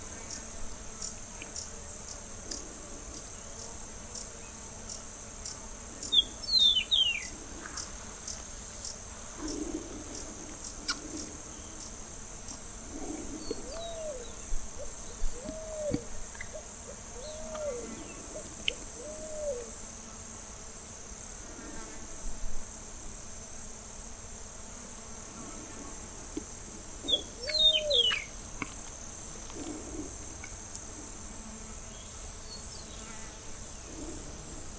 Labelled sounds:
Eastern Meadowlark (Sturnella magna)
- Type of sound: song
- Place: Bonfim, Bonfim, Roraima, Brazil
- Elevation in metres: 90
- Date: 2017-10-19 09:30